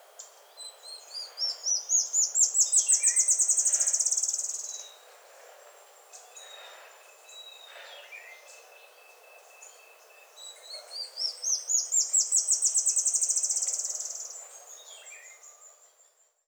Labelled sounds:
Rufous-rumped Antwren (Euchrepomis callinota)
- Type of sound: song
- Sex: male
- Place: Pichincha: ridge between Río Mindo and Río Nambillo, 3 km SE Mindo, Ecuador
- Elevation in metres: 1600
- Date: 2023-01-20 10:00